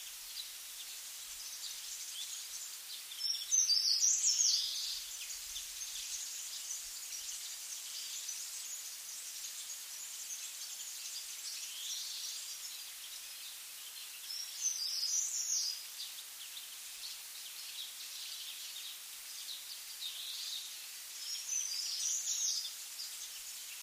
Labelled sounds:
European Serin (Serinus serinus)
- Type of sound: song